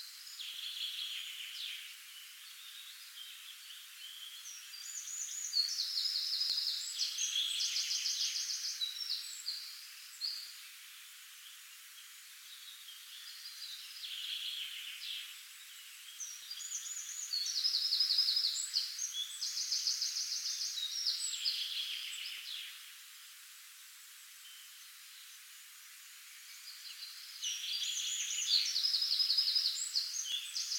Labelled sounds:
Eurasian Wren (Troglodytes troglodytes)
- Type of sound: song